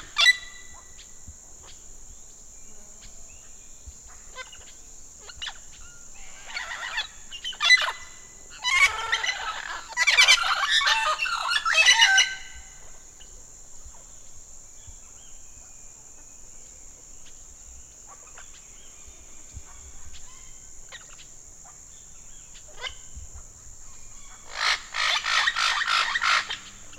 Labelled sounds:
Northern Mealy Amazon (Amazona guatemalae)
- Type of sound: call